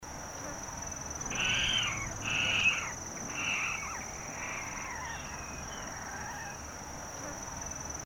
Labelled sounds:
Water Rail (Rallus aquaticus)
- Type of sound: call
- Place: Kolkheti National Park, Georgia
- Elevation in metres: 0
- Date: 2014-10-02 11:00